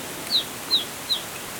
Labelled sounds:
Grey-crowned Rosy Finch (Leucosticte tephrocotis)
- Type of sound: call
- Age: adult
- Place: Surfbird spot, upper Atigun River area, United States
- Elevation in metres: 1400
- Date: 2023-05-16 08:00